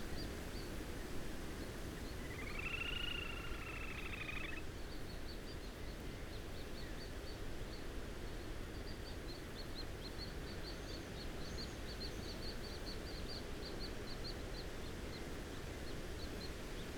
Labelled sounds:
Little Grebe (Tachybaptus ruficollis)